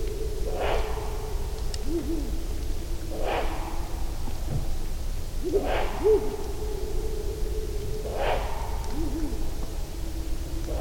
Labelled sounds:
Ural Owl (Strix uralensis)
- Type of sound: song